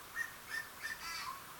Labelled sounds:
Yellow-headed Blackbird (Xanthocephalus xanthocephalus)
- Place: Oasis, Mono County, California, United States
- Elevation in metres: 1600
- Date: 2021-04-26 05:40